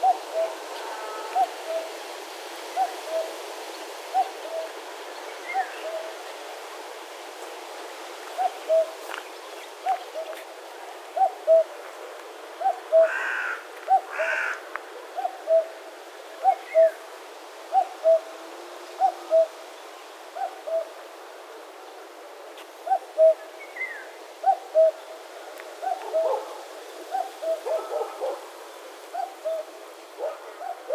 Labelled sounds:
Common Cuckoo (Cuculus canorus)
- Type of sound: song